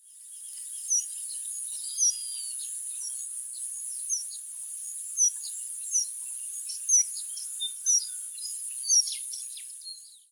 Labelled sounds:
Red Avadavat (Amandava amandava)
- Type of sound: call
- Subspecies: punicea
- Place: Nong Khamsen wetland, Vientiane Prefecture, Laos
- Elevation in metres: 170
- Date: 2023-05-13 07:00